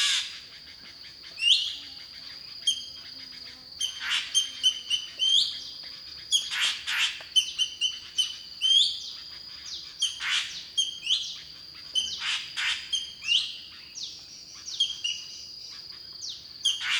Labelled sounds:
Hair-crested Drongo (Dicrurus hottentottus)
- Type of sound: song